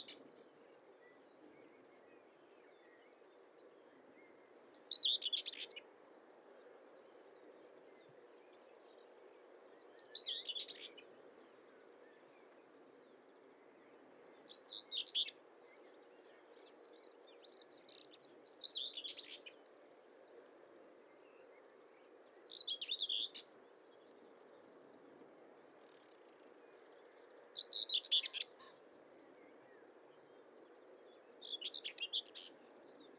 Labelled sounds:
Common Whitethroat (Curruca communis)